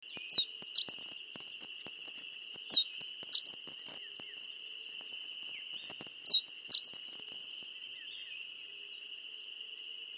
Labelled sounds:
Santa Marta Brushfinch (Atlapetes melanocephalus)
- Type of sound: song
- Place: San Lorenzo, Sierra Nevada de Santa Marta, Colombia
- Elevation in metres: 2600
- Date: 2009-07-08